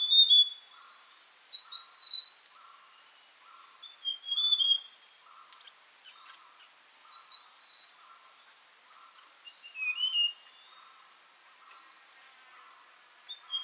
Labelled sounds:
Mountain Tailorbird (Phyllergates cucullatus)
- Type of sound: song